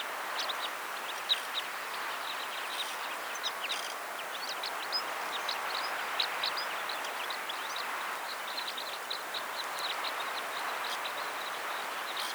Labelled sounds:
Red Crossbill (Loxia curvirostra)
- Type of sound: flight call